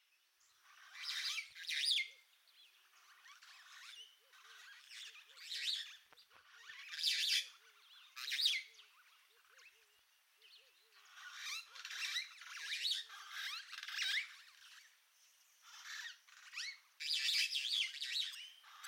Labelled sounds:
Long-tailed Glossy Starling (Lamprotornis caudatus)
- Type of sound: call
- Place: Simal, Fatick, Senegal
- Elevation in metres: 10
- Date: 2015-05-25 07:00